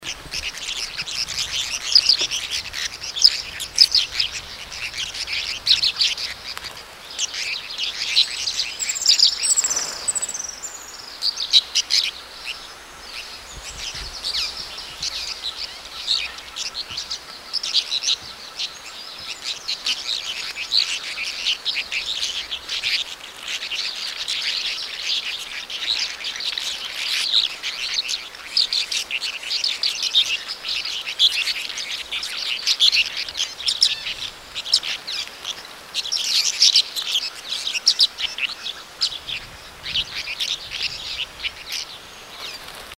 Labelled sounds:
Preuss's Cliff Swallow (Petrochelidon preussi)
- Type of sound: call, song
- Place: N16 between Ekondo Titi and Mundemba, Cameroon
- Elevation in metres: 100
- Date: 2012-03-30
- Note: Several birds collecting water from a small pool, after an afternoon shower, next on the bridge, there were several sitting on the railing and flying about below the bridge too